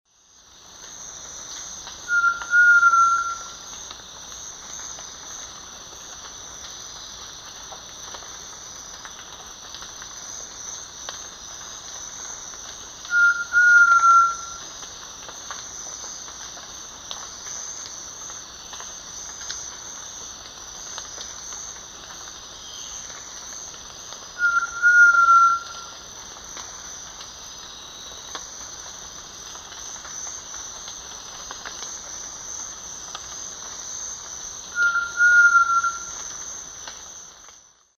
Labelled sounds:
Ochre-striped Antpitta (Grallaria dignissima)
- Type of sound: song
- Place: Sucumbíos: 'La Selva Jungle Lodge', n bank Río Napo, Ecuador
- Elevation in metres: 220